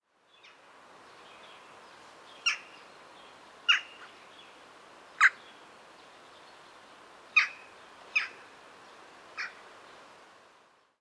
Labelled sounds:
Western Jackdaw (Coloeus monedula)
- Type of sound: flight call
- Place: Tartu, Tartu City, Tartu maakond, Estonia
- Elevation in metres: 70
- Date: 2021-10-16 09:00